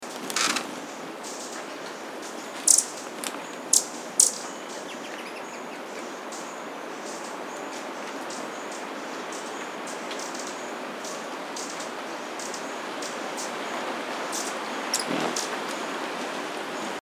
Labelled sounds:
Violet Sabrewing (Campylopterus hemileucurus)
- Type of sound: call
- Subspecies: mellitus
- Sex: male
- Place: Monteverde Cloudforest Reserve, Puntarenas, Costa Rica
- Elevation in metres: 1700
- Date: 2016-11-23 05:32